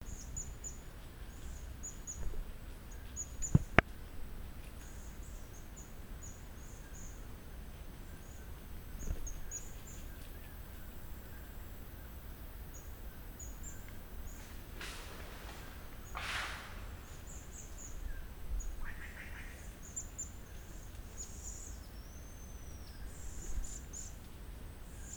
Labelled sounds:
Checker-throated Stipplethroat (Epinecrophylla fulviventris)
- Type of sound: begging call
- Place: Pipeline Road, Soberania National Park, Panama
- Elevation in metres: 70
- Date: 2017-03-03 09:11